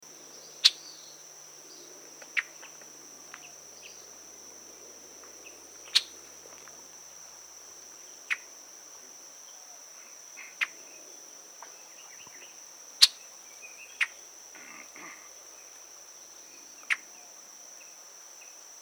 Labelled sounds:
Red-shouldered Blackbird (Agelaius assimilis)
- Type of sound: call
- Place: La Turba, Cienaga de Zapata, Matanzas, Cuba
- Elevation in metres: 10
- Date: 2015-04-10